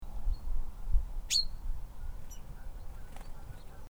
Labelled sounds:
Common Chaffinch (Fringilla coelebs)
- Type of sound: call
- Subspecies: gengleri
- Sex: female
- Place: Great Britain, Rutland, England, United Kingdom
- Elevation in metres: 90
- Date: 2021-02-04 09:00
- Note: Call, followed by wingbeats, from bird in hedgerow